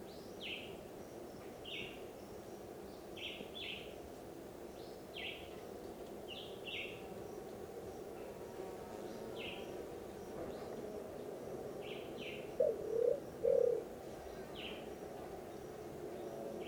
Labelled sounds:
White-crowned Pigeon (Patagioenas leucocephala)
- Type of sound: song